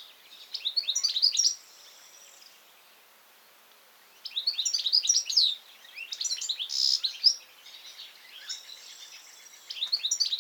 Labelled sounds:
European Goldfinch (Carduelis carduelis)